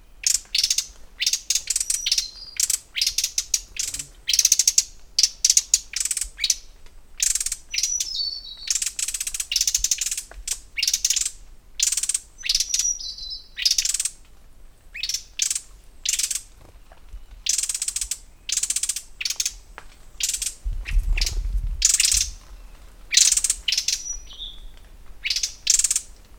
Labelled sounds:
Grey-breasted Wood Wren (Henicorhina leucophrys)